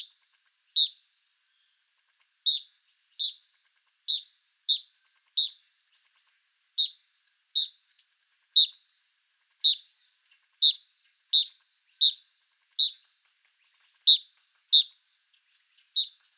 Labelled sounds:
Canyon Wren (Catherpes mexicanus)
- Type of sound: call